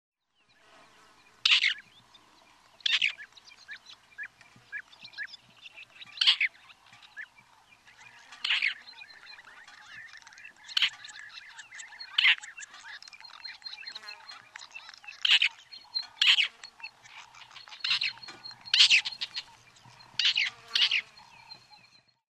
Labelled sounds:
Lesser Grey Shrike (Lanius minor)
- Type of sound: call
- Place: Mopani area, Kruger National Park, Limpopo, South Africa
- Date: 2013-02-09 10:00